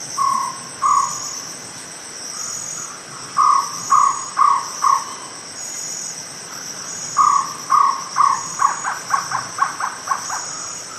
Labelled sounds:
Jungle Owlet (Glaucidium radiatum)
- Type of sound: call
- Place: Ghodaghodi Lake Area, Community forest Magi, Nepal
- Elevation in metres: 200
- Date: 2015-07-23 10:00